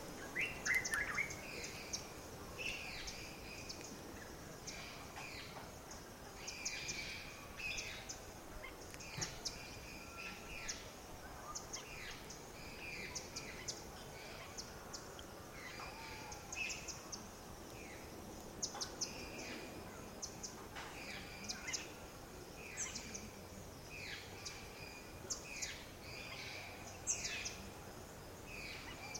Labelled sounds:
Spotted Flycatcher (Muscicapa striata)
- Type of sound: call
- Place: Xanadu Farm, Lusaka, Zambia
- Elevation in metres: 1300
- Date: 2014-11-13 07:00